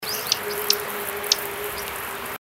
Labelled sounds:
Lesser Whitethroat (Curruca curruca)
- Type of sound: call
- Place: Sultanpur Bird Sanctuary, India
- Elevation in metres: 220
- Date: 2012-11-02 11:30